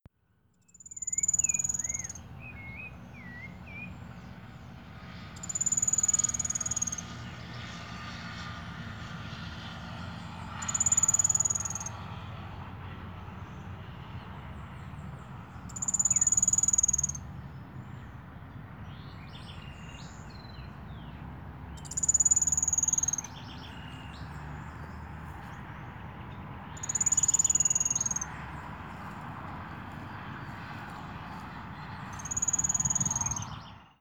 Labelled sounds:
White-barred Piculet (Picumnus cirratus)
- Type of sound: song
- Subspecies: thamnophiloides
- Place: Capital, Misiónes, Argentina
- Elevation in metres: 100
- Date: 2016-10-14 09:00
- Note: Individuo registrado en el Jardín botánico de la Ciudad de Posadas, se lo observó frecuentando árboles de muy baja altura en el sector limítrofe del botánico con el pastizal aledaño